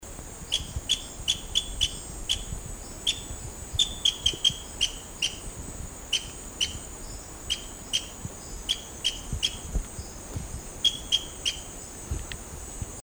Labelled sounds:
Scale-crested Pygmy Tyrant (Lophotriccus pileatus)
- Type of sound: call
- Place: 2.7km E Alto Tambo, Esmeraldas, Ecuador
- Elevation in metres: 890
- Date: 1997-07-28 10:10
- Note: Natural calls. Bird was perched about 10m up in edge where habitat was cut-over